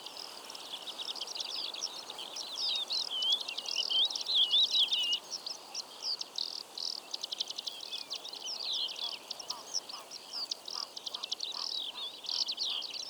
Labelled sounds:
Mediterranean Short-toed Lark (Alaudala rufescens)